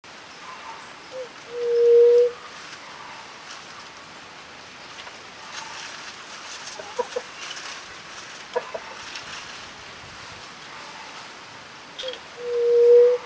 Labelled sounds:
White-tipped Dove (Leptotila verreauxi)
- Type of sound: song
- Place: Santa Rita do Novo Destino, Goiás, Chácara Jayrson, Brazil
- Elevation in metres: 500
- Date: 2018-06-29 11:27